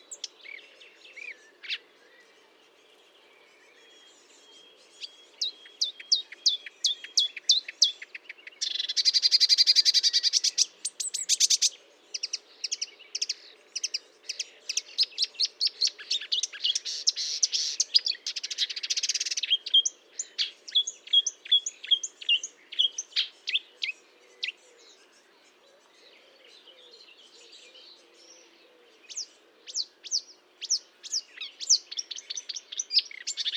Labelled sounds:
Marsh Warbler (Acrocephalus palustris)
- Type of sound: song